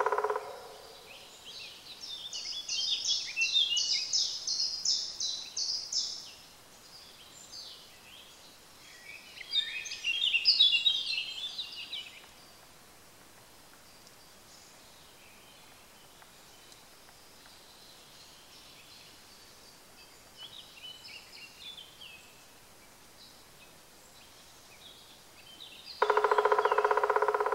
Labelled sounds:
Black Woodpecker (Dryocopus martius)